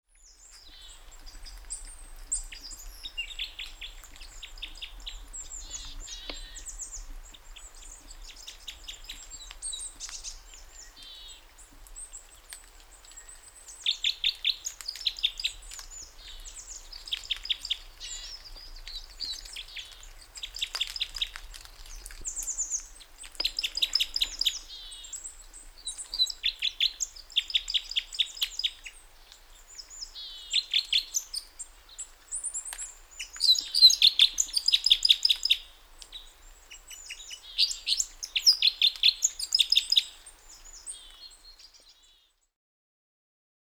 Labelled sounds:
Red Crossbill (Loxia curvirostra)
- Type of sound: call, song
- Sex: male
- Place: Gmina Lipowiec Kościelny, mławski, mazowieckie, Poland
- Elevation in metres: 160
- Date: 2017-03-20 09:30